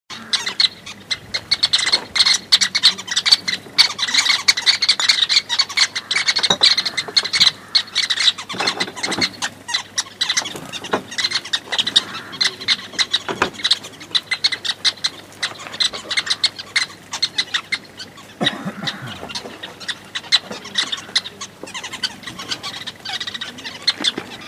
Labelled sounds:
Sociable Weaver (Philetairus socius)
- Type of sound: call
- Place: Okaukuejo Rest Camp, Etosha National Park, Namibia
- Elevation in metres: 1100
- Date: 2016-06-22 15:30
- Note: Some individuals disputing a piece of bread found on the ground.Noises fom the attendant emtying the nearby garbage bin